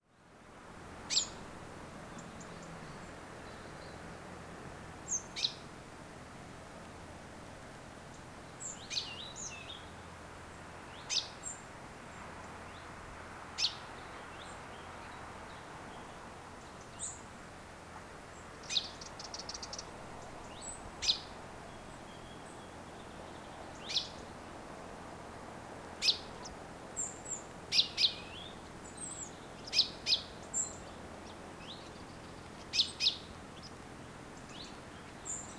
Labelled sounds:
Common Chaffinch (Fringilla coelebs)
- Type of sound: call
- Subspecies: spodiogenys
- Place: Forêt de Rafraf, Rafraf, Ras Jebel, Gouvernorat de Bizerte, Tunisia
- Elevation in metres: 40
- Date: 2015-11-12 09:05